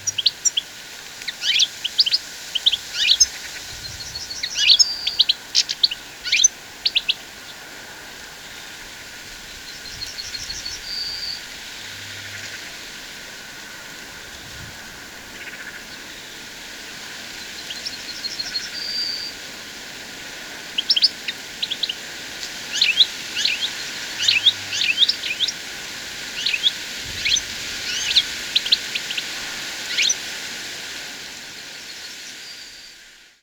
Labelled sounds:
European Goldfinch (Carduelis carduelis)